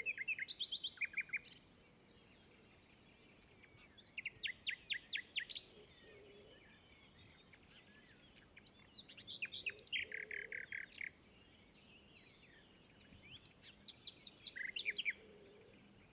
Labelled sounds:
Common Nightingale (Luscinia megarhynchos)
- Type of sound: song